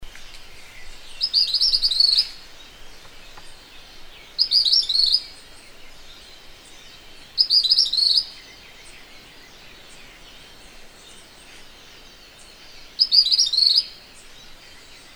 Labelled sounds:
Grey Kingbird (Tyrannus dominicensis)
- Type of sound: song
- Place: Grenadines, St Vincent & Grenadines
- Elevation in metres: 10
- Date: 2017-02-21 06:21